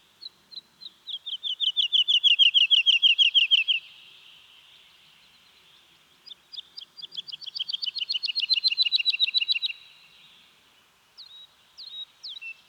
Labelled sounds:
Woodlark (Lullula arborea)
- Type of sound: song